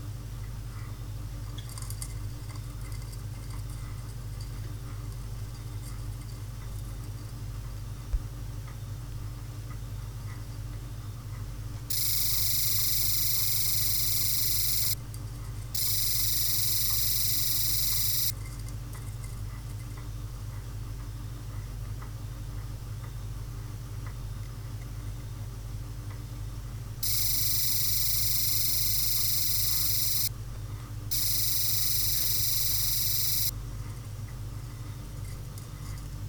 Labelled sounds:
Ferdinand's Bush-cricket (Rhacocleis ferdinandi)
- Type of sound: calling song